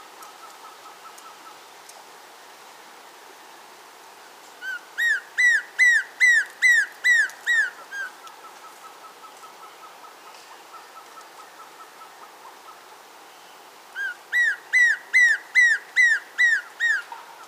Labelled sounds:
White-bearded Antshrike (Biatas nigropectus)
- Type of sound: song